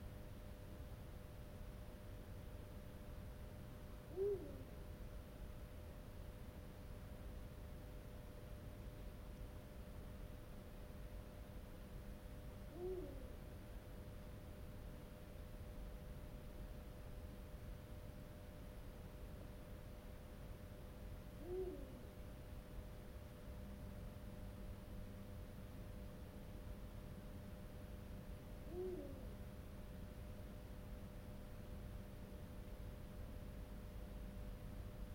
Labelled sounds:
Eurasian Eagle-Owl (Bubo bubo)
- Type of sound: call
- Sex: male
- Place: Kleve (near Weeze), Düsseldorf, Nordrhein-Westfalen, Germany
- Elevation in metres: 30
- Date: 2021-03-18 00:20